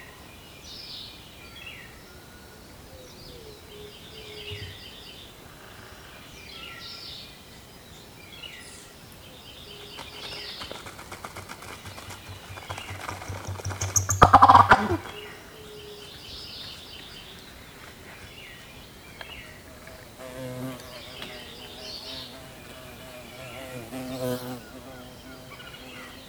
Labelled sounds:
Ocellated Turkey (Meleagris ocellata)
- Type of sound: song